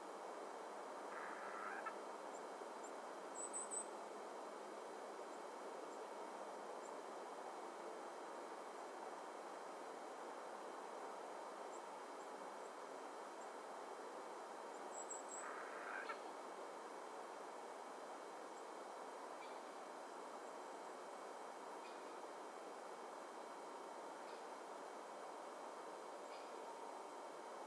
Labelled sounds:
Eurasian Jay (Garrulus glandarius)
- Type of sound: call